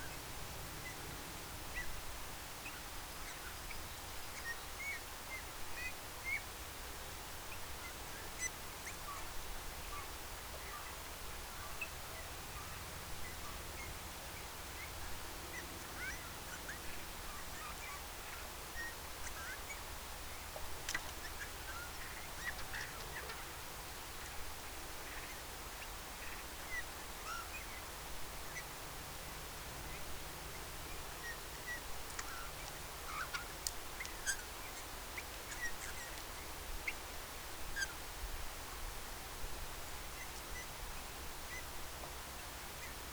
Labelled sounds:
Eurasian Bullfinch (Pyrrhula pyrrhula)